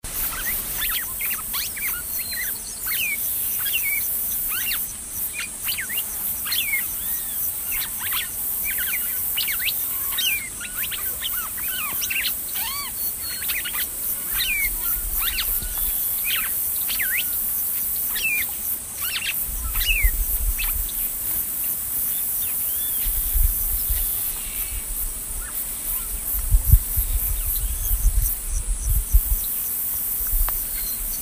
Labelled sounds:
Red-crested Cardinal (Paroaria coronata)
- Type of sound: song
- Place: Pampa del Indio Provincial Park, Chaco, Argentina
- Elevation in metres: 100
- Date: 2016-11-19 13:00
- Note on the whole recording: About 10ft away in shrubs along side a road that cuts through the middle of a marsh. Amplified with Audacity